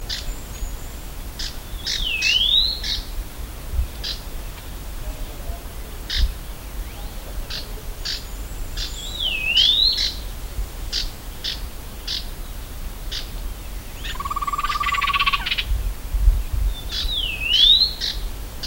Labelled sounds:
Sunda Bush Warbler (Horornis vulcanius)
- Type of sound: alarm call, song
- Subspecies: vulcanius
- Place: Taman Hidup, Yang Highlands, Gading, Probolinggo, Jawa Timur, Indonesia
- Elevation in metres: 2000
- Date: 1989-06-05 06:32